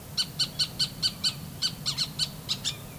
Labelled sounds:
Little Owl (Athene noctua)
- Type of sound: alarm call
- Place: Arrondissement de Béziers (near Sérignan), Hérault, Occitanie, France
- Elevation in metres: 0
- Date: 2023-03-05 23:30